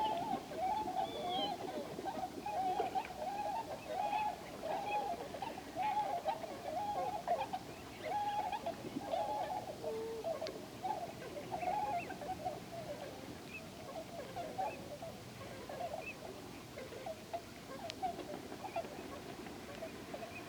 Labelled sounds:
Tundra Swan (Cygnus columbianus)
- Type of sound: song